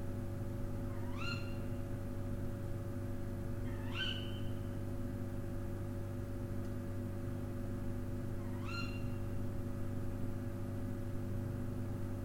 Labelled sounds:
Tawny Owl (Strix aluco)
- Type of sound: call